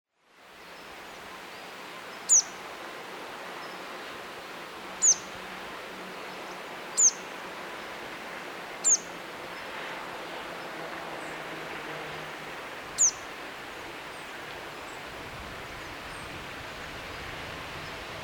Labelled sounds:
Yellow-bellied Flowerpecker (Dicaeum melanozanthum)
- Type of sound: call
- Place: South of Zhongdian, China
- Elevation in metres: 3400
- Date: 2008-06-06 16:20